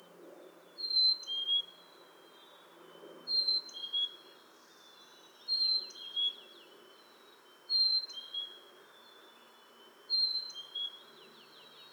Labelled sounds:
Black-capped Chickadee (Poecile atricapillus)
- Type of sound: song
- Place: Pacific Spirit Regional Park, British Columbia, Canada
- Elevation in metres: 70
- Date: 2019-04-02 05:30